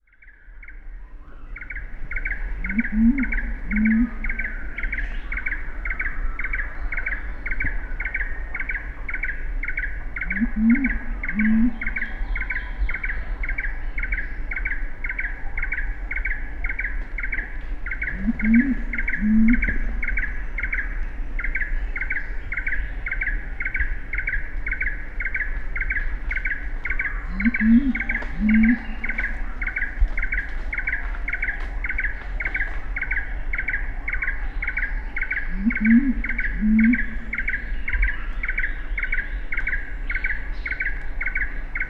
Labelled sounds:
Mountain Imperial Pigeon (Ducula badia)
- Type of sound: song
- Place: Thi Nuey Station, Thung Yai Naresuan Wildlife Sanctuary, Thailand
- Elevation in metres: 800
- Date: 2015-04-15 08:15
- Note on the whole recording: Same recording as XC236494, with low-pass filter to reduce background volume of Blue-eared Barbet